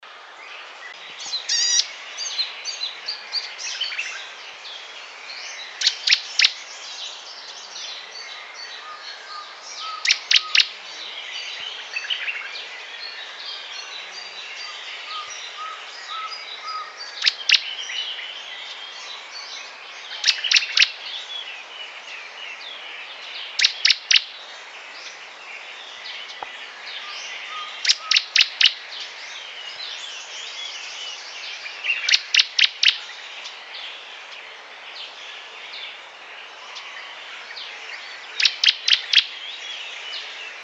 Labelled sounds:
Grey-backed Camaroptera (Camaroptera brevicaudata)
- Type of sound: call, song
- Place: Spring Valley, Nairobi, Kenya
- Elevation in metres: 1700
- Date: 1998-10-10 06:45
- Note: Somewhat overmodulated